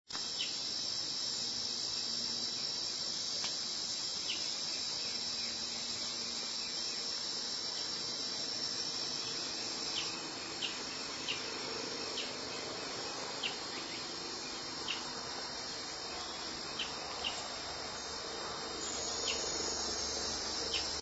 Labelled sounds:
Brazilian Tanager (Ramphocelus bresilia)
- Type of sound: call
- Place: Parque Estadual Paulo César Vinha, Guarapari, ES, Brazil
- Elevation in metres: 0
- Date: 2007-01-28 9:00